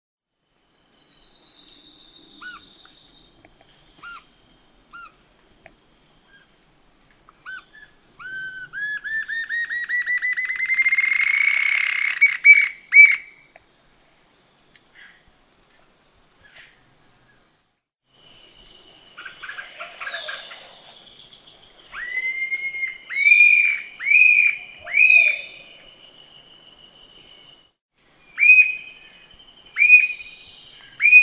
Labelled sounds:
Coppery-chested Jacamar (Galbula pastazae)
- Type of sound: call, song
- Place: Wildsumaco, 5km NW Guagua Sumaco, Napo, Ecuador
- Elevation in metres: 1450
- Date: 2011-01-29 9:50
- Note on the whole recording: A series, first song in response to playback, then various calls made from the same perch